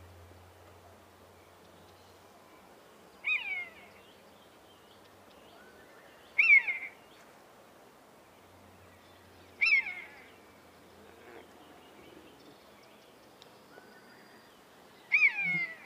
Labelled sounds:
Common Buzzard (Buteo buteo)
- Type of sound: call